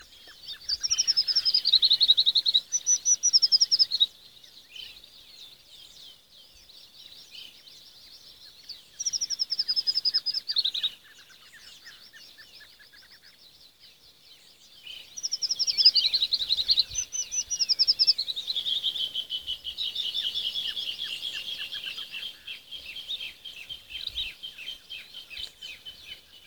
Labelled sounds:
Tropical Gnatcatcher (Polioptila plumbea)
- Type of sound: song
- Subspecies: plumbea
- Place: Poções, Bahia, Brazil
- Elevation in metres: 900
- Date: 2016-10-26 05:30
- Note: Secondary area !